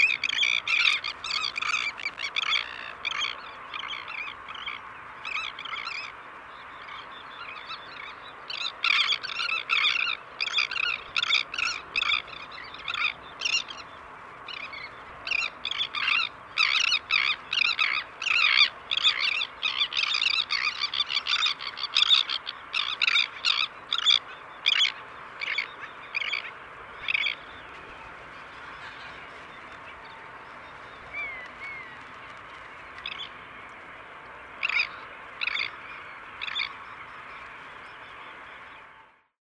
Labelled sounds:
Elegant Tern (Thalasseus elegans)
- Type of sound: flight call